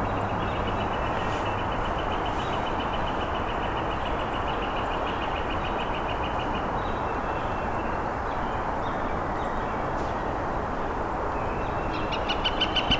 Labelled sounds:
Northern Flicker (Colaptes auratus)
- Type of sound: song